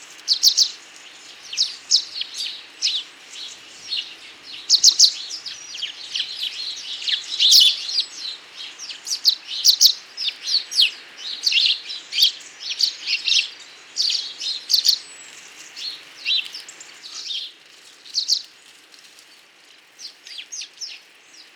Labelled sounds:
Sudan Golden Sparrow (Passer luteus)
- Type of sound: call
- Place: Arrondissement de Quimper (near Île-de-Sein), Finistère, Bretagne, France
- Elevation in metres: 10
- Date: 2023-10-05 19:30